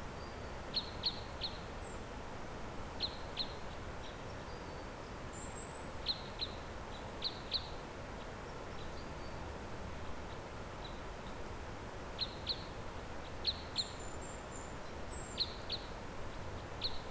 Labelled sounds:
Red Crossbill (Loxia curvirostra)
- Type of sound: call